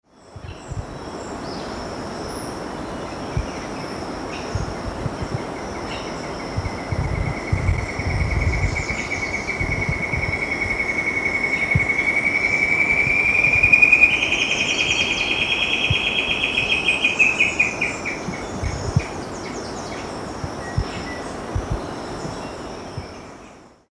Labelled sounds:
Tyrannine Woodcreeper (Dendrocincla tyrannina)
- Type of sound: song
- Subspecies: tyrannina
- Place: Carchi: Chilma, Ecuador
- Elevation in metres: 1975
- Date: 2002-03-02 09:40